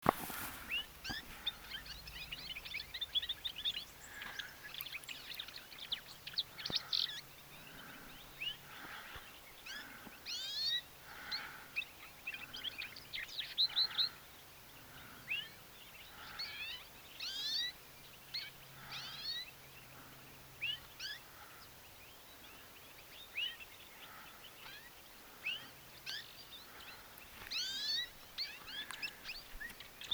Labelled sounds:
Black-headed Canary (Serinus alario)
- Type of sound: song
- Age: adult
- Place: Zeekoegat mountain, Rouville, Free State, South Africa
- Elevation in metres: 1500
- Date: 2022-04-27 08:30